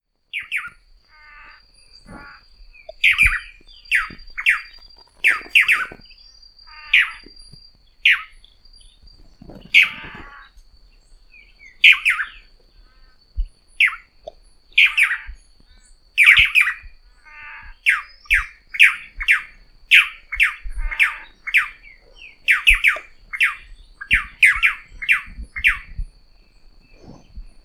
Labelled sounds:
Blue Manakin (Chiroxiphia caudata)
- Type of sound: call, song, lekk song
- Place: Jundiaí, SP. Serra do Japi, Brazil
- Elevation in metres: 950
- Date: 2017-01-06 09:00